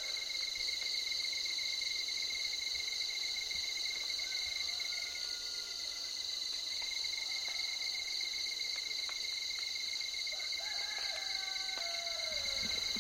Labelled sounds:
Sulawesi Masked Owl (Tyto rosenbergii)
- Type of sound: call